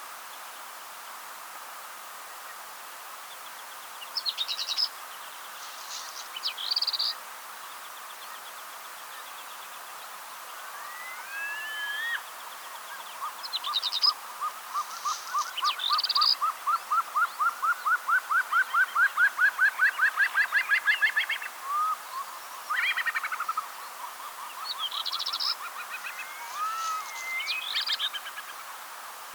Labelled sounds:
Altai Snowcock (Tetraogallus altaicus)